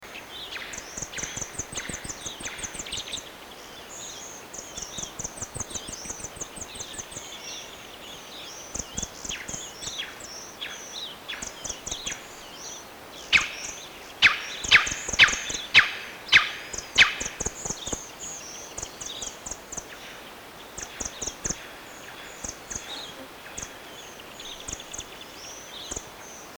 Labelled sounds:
Crested Coua (Coua cristata)
- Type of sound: song
- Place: Zombitse Forest, Madagascar
- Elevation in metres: 800
- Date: 1993-10-17 17:00
- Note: Previously published on AVoCet as AV10311. Certainty: 100%. ID determined by: seen. GPS: Google Earth